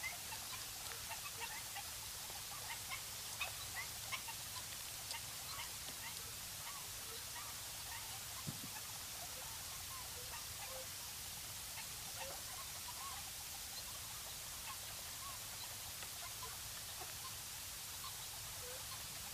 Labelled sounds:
Black-winged Stilt (Himantopus himantopus)
- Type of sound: call